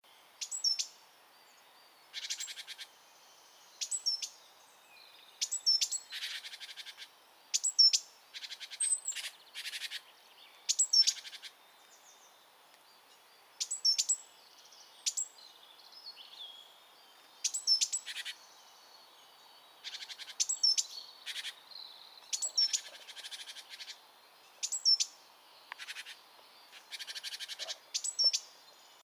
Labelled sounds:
Great Tit (Parus major)
- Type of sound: call
- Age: adult
- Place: Berlin, Spandau Forest, Germany
- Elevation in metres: 30
- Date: 2019-04-29 14:49